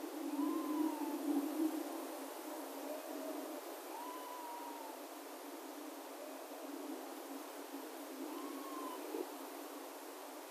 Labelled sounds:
Tawny Owl (Strix aluco)
- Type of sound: subsong